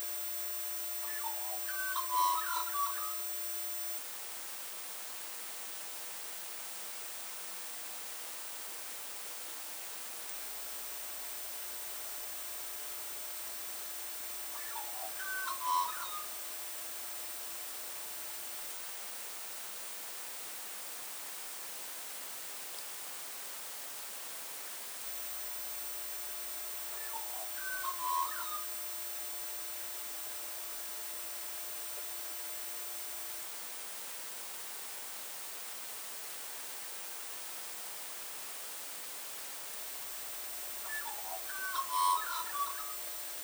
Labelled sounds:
Australian Magpie (Gymnorhina tibicen)